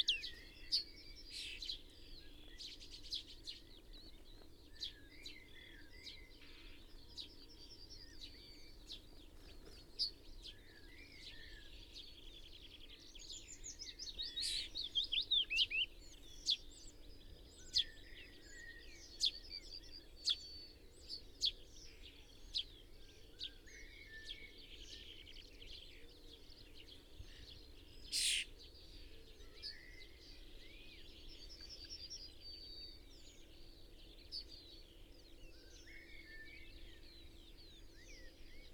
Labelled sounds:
Willow Warbler (Phylloscopus trochilus)